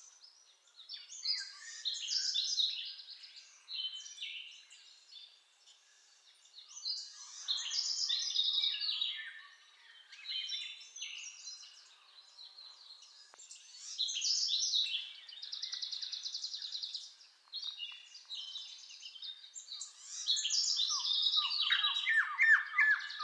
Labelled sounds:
House Wren (Troglodytes aedon)
- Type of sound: song